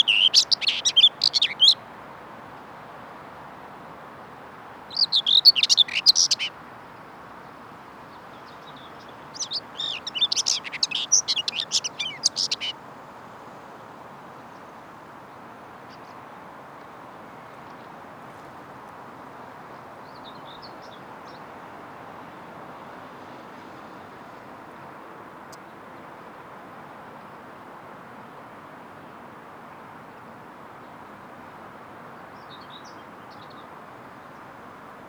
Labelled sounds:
Common Whitethroat (Curruca communis)
- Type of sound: song